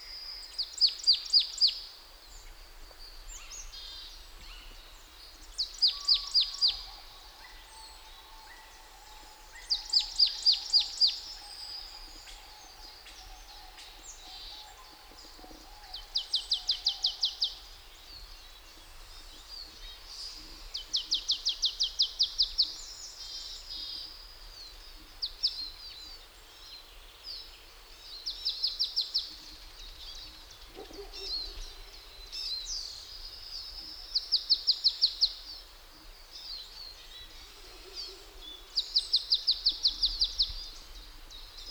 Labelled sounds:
Marsh Tit (Poecile palustris)
- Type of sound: song